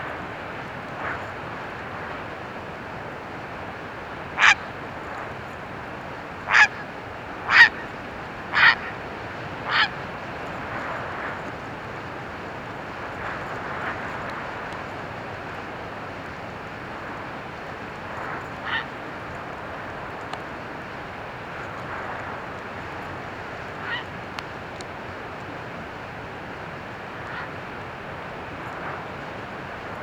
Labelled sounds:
Grey Heron (Ardea cinerea)
- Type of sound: nocturnal flight call